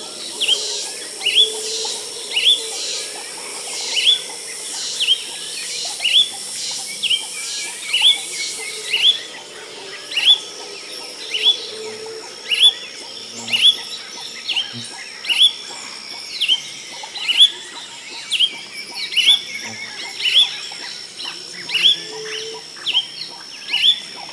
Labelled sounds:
Crimson-backed Tanager (Ramphocelus dimidiatus)
- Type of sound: song